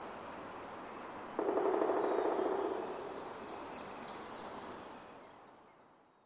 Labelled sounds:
Pileated Woodpecker (Dryocopus pileatus)
- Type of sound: drumming
- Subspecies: pileatus
- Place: Stockbridge, Berkshire County, Massachusetts, United States
- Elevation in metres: 260
- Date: 2018-05-03 17:30